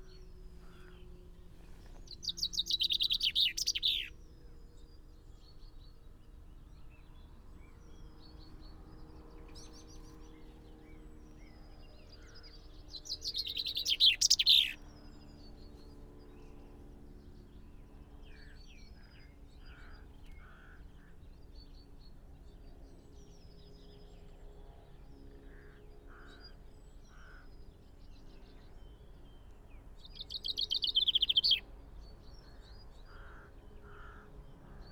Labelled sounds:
Common Chaffinch (Fringilla coelebs)
- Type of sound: song
- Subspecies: coelebs
- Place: Ryedale District (near Helperthorpe), North Yorkshire, England, United Kingdom
- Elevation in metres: 80
- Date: 2024-02-13 07:38